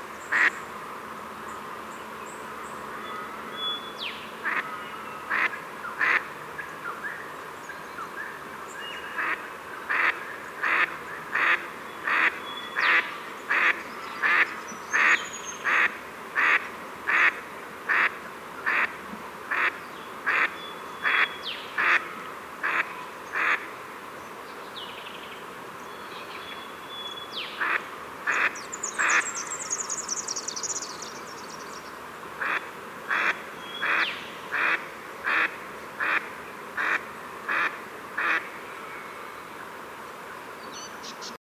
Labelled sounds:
Pacific Black Duck (Anas superciliosa)
- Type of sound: call